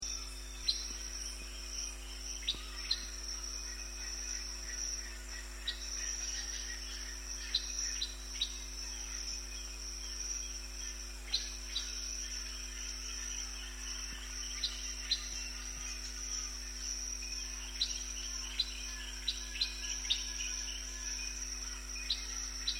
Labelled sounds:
Little Grey Greenbul (Eurillas gracilis)
- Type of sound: call
- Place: Gola Forest Reserve, Sierra Leone
- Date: 2006-12-13